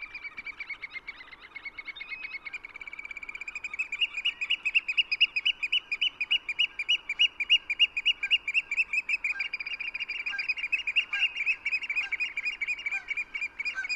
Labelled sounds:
Eurasian Oystercatcher (Haematopus ostralegus)
- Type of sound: call